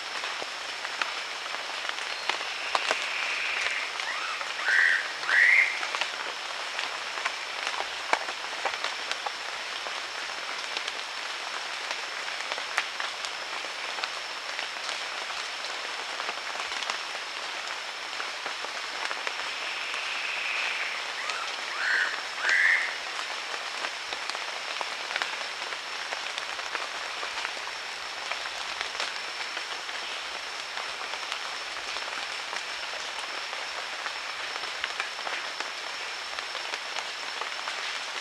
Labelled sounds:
Cryptic Treehunter (Cichlocolaptes mazarbarnetti)